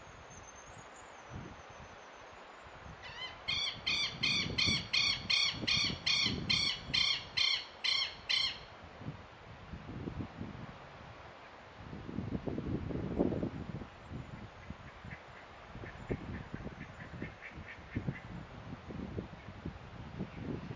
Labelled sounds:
Southern Lapwing (Vanellus chilensis)